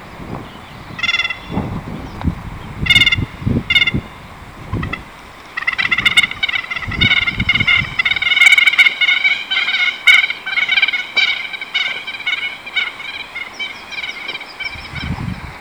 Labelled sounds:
Double-striped Thick-knee (Burhinus bistriatus)